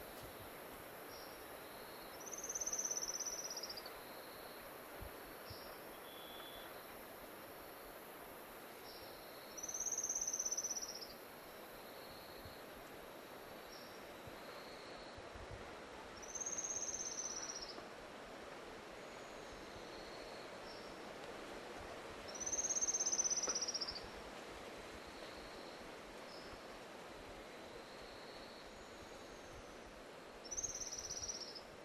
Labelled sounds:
Foothill Stipplethroat (Epinecrophylla spodionota)
- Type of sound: call, song
- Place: Rio Bigal Biological Reserve, Orellana, Ecuador
- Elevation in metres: 950
- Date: 2014-12-03 11:00
- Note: 10 db up. A bird foraging in a tree 2 meters high